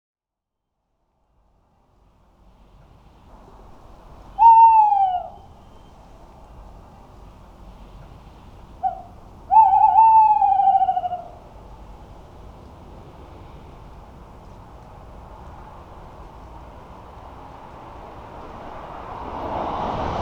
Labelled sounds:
Tawny Owl (Strix aluco)
- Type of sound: song
- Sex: male
- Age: adult
- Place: Bocchigliero, Provincia di Cosenza, Calabria, Italy
- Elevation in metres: 850
- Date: 2023-12-24 17:21